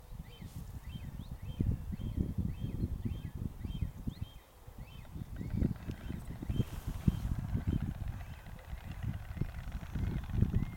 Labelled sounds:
Black Stork (Ciconia nigra)
- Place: Arrondissement de Lisieux (near Varaville), Calvados, Normandy, France
- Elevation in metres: 0
- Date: 2023-02-19 08:30
- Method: in the hand
- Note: Sifflements a 3.1 khz